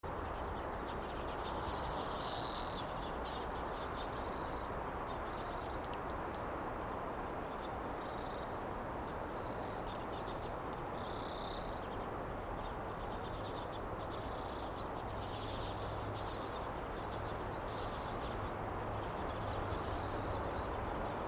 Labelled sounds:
Common Redpoll (Acanthis flammea)
- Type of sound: call, song
- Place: Noyabrsk, Gorod Noyabr'sk, Yamalo-Nenetskiy, Russian Federation
- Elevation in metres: 100
- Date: 2018-05-28 08:00